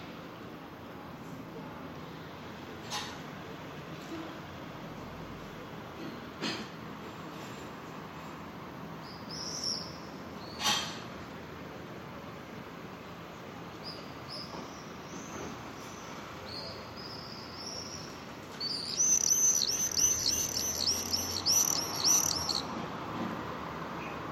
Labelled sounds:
Common Swift (Apus apus)
- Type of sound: duet